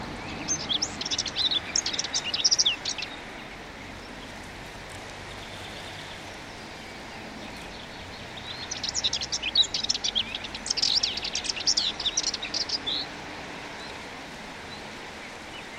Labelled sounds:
Eastern Subalpine Warbler (Curruca cantillans)
- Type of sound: song
- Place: Forêt de Maures, Var, Provence-Alpes-Côte d'Azur, France
- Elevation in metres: 220
- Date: 2019-04-28 09:02
- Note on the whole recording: Sylvia clearly seen with reddish breast and a white moustache line, so it has to be Sylvia cantillans. I'm going to set it to that unless someone objects. It would be nice with an independent confirmation, though. Sang from tops of bushes and in song flight